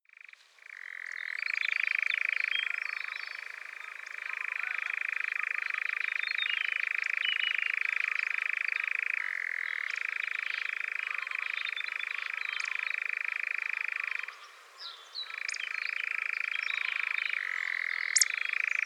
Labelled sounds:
European Nightjar (Caprimulgus europaeus)
- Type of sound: song
- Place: Bleekersvallei (near De Koog), Texel, Noord-Holland, Netherlands
- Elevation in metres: 10
- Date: 2021-05-28 22:44